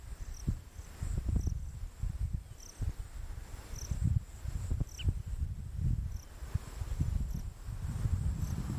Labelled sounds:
Oriental Pratincole (Glareola maldivarum)
- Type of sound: call
- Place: Yomitan, Okinawa, Japan
- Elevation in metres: 80
- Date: 2014-08-31 08:30
- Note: Single note call from bird flying overhead